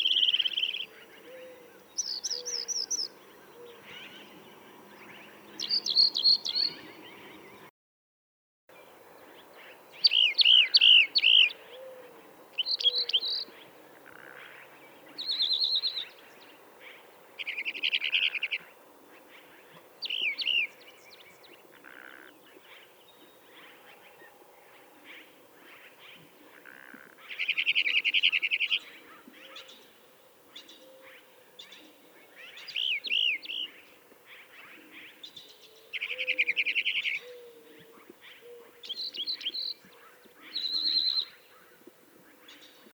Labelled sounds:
Rock Wren (Salpinctes obsoletus)
- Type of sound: song